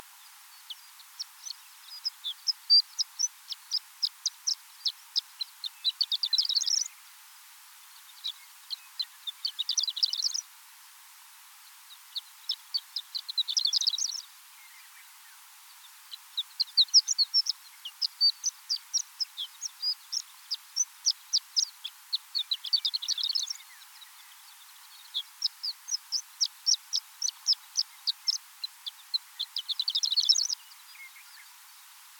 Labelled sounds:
Horned Lark (Eremophila alpestris)
- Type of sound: dawn song
- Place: Mack, Mesa County, Colorado, United States
- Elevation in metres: 1500
- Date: 2007-04-07 06:00
- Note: Song given from ground at dawn